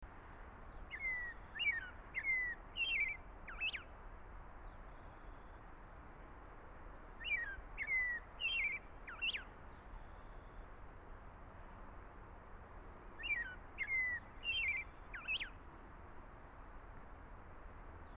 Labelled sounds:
American Robin (Turdus migratorius)
- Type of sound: song
- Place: Botanical Garden UNAM, Mexico
- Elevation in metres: 2300
- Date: 2006-05-17 7:35